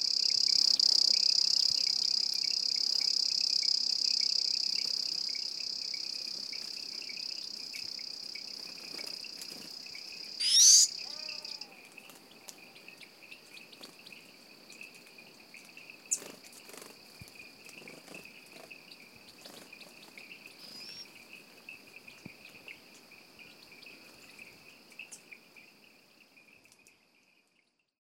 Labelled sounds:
White-banded Tyrannulet (Mecocerculus stictopterus)
- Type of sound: call